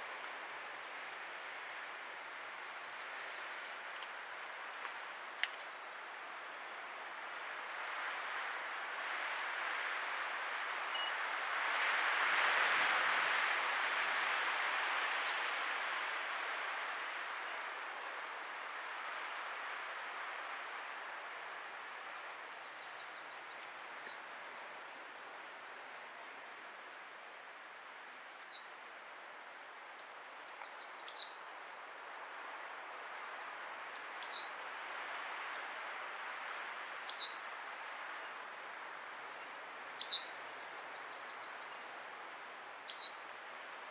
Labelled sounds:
Bicknell's Thrush (Catharus bicknelli)